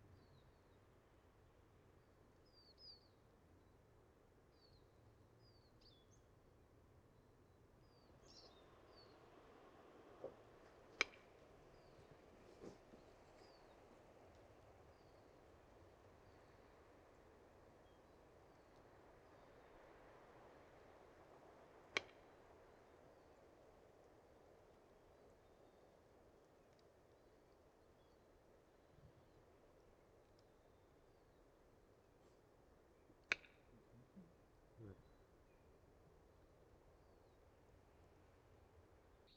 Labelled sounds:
Western Capercaillie (Tetrao urogallus)
- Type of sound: song